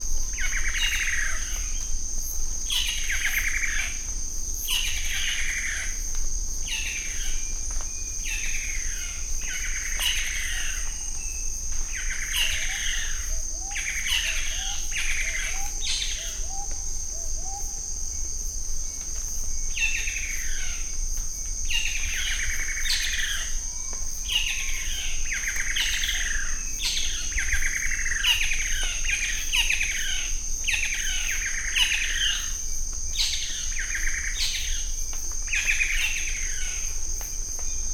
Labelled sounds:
Common Paradise Kingfisher (Tanysiptera galatea)
- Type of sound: song
- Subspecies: obiensis
- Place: Obi, Indonesia
- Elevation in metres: 30
- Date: 2016-10-01